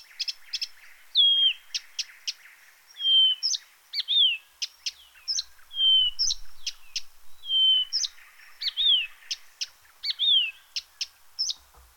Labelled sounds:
Blyth's Reed Warbler (Acrocephalus dumetorum)